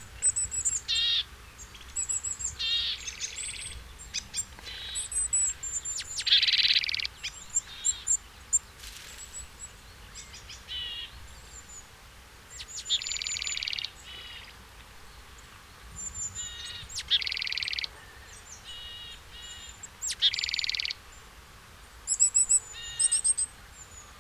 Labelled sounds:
Willow Tit (Poecile montanus)
- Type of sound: alarm call